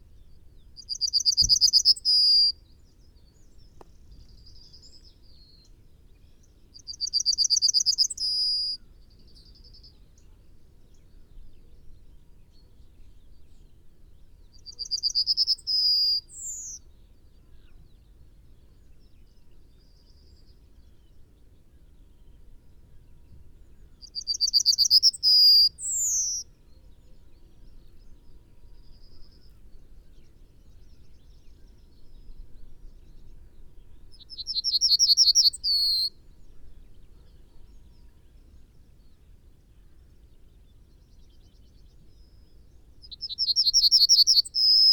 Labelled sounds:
Yellowhammer (Emberiza citrinella)
- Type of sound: song